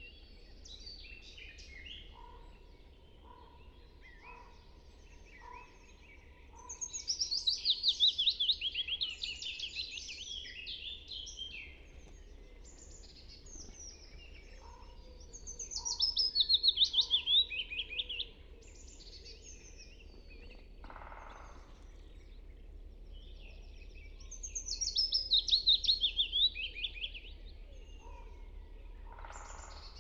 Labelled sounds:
Willow Warbler (Phylloscopus trochilus)
- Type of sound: song